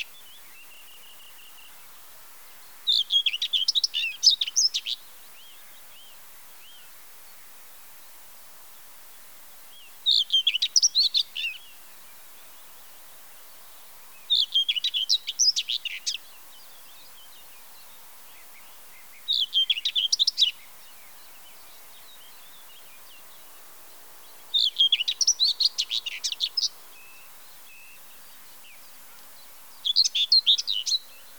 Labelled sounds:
Common Whitethroat (Curruca communis)
- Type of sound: song